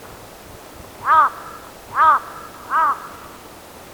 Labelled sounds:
Large-billed Crow (Corvus macrorhynchos)
- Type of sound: call, flight call
- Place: Dirang, India
- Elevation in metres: 3200
- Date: 2024-02-17 10:00